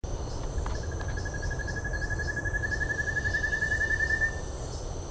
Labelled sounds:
Black-headed Antthrush (Formicarius nigricapillus)
- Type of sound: song
- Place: Estacion Septiembre, El Vale, Choco, Colombia
- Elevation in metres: 10
- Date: 2014-02-24 17:00